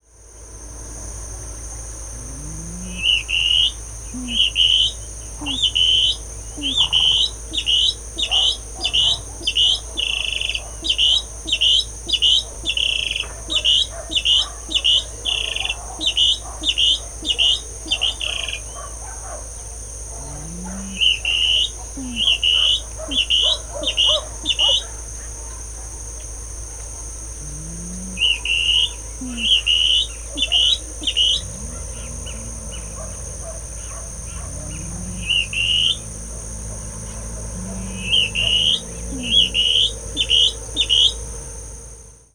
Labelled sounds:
Plumbeous Rail (Pardirallus sanguinolentus)
- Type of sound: song
- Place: Vale das Garças, Campinas, São Paulo, Brazil
- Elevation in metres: 550
- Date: 2020-04-17 16:15